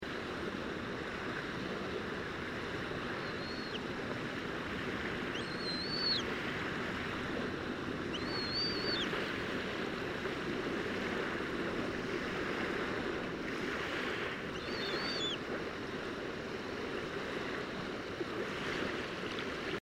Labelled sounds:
Caspian Tern (Hydroprogne caspia)
- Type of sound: call
- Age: juvenile
- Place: Gayal, Al Bad, Tabuk Province, Saudi Arabia
- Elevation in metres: 0
- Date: 2021-04-28 17:00